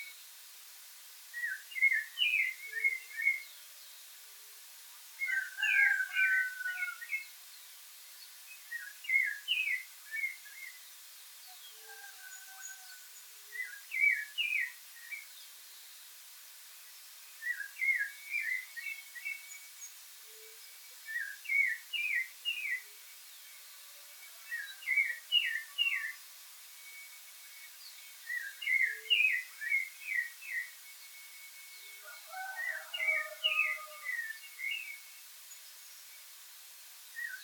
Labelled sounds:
Pale-breasted Thrush (Turdus leucomelas)
- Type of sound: song